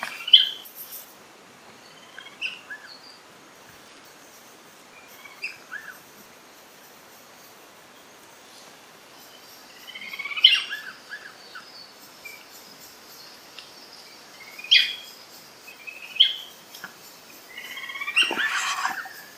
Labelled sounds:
Greyish Mourner (Rhytipterna simplex)
- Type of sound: song
- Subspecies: simplex
- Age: adult
- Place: Reserva Natural da Vale - Linhares, Espirito Santo, Brazil
- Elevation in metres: 70
- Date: 2019-10-18 7:25